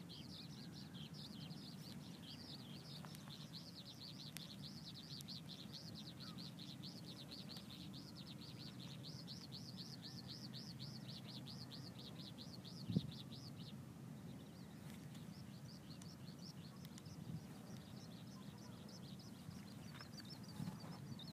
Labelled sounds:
Oriental Skylark (Alauda gulgula)
- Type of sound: song